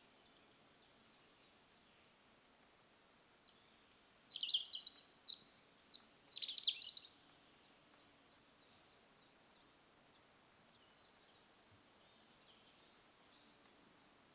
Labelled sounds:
European Robin (Erithacus rubecula)
- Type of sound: song